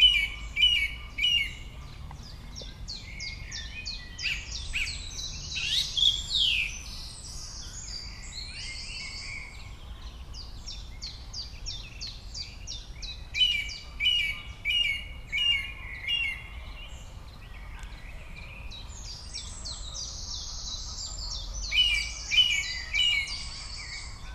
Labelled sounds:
Song Thrush (Turdus philomelos)
- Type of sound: song